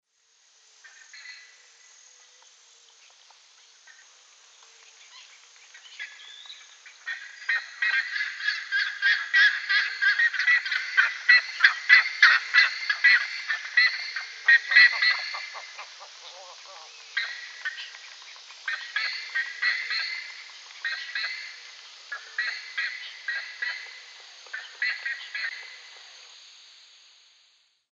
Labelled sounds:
Buff-necked Ibis (Theristicus caudatus)
- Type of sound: call
- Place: Porto Jofre, Pantanal, MG, Brazil
- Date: 1993-06-03